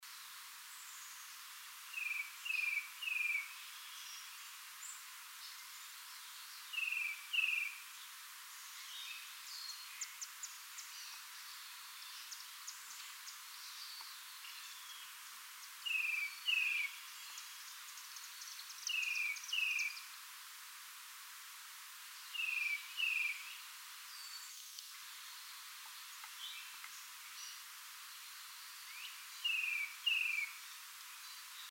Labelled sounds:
Tufted Titmouse (Baeolophus bicolor)
- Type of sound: call, song
- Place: Draper Twin Lake Park, Oakland County, Michigan, United States
- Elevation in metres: 280
- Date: 2016-05-25 08:30